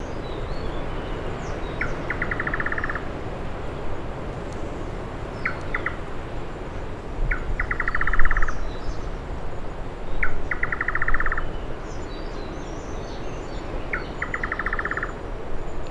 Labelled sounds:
Madagascar Nightjar (Caprimulgus madagascariensis)
- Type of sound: song
- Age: adult
- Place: Antsiranana Urban, Antsiranana Province, Madagascar
- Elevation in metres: 40
- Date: 2020-09-25 17:45